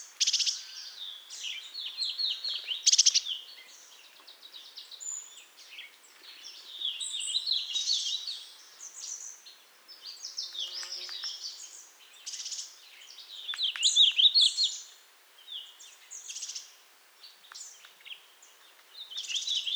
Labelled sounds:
Mexican Chickadee (Poecile sclateri)
- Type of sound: call
- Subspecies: eidos
- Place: Mesa de Arturo area, above Urique, Chihuahua, Mexico
- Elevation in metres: 2100
- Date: 2013-08-13 08:25
- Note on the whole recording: 2nd recording of these individuals